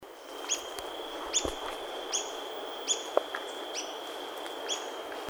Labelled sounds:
Montane Foliage-gleaner (Anabacerthia striaticollis)
- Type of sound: call
- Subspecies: venezuelana
- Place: Paso de Choroni, Aragua, Venezuela
- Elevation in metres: 1600
- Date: 2008-01-29 15:40